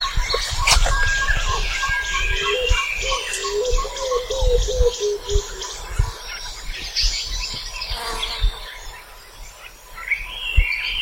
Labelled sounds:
Eastern Bronze-naped Pigeon (Columba delegorguei)
- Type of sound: song
- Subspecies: delegorguei
- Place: Gorongosa, Sofala, Mozambique
- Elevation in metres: 1100
- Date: 2014-12-15 08:00